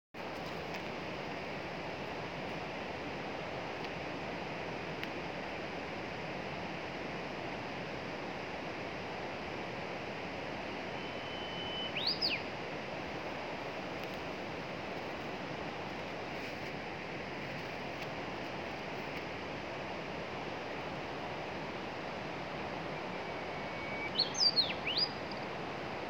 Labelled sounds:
Brown-flanked Bush Warbler (Horornis fortipes)
- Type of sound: song
- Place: Overa-Aru wildlife Sanctuary pahalgam, kashmir, India
- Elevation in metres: 2400
- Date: 2019-05-23 11:30